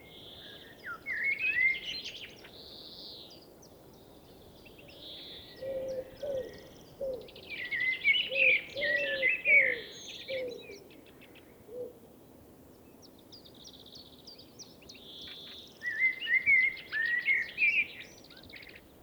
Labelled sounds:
Common Blackbird (Turdus merula)
- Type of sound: song